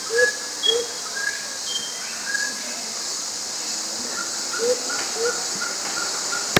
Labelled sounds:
Blue-capped Motmot (Momotus coeruliceps)
- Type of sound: song
- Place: Gómez Farías, Gómez Farías, Tamaulipas, Mexico
- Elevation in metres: 360
- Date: 2016-06-21 18:30